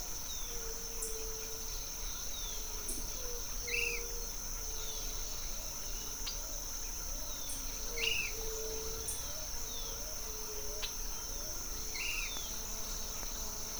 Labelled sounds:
Short-crested Flycatcher (Myiarchus ferox)